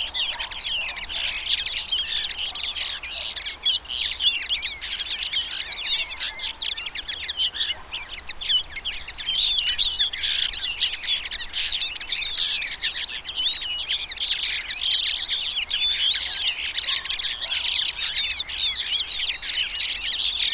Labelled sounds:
Common Linnet (Linaria cannabina)
- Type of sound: subsong